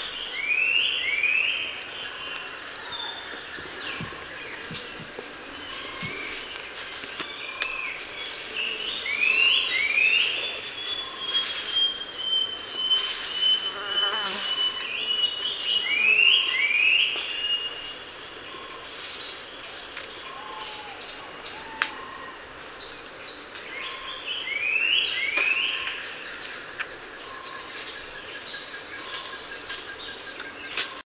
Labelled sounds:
Honeyguide Greenbul (Baeopogon indicator)
- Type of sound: call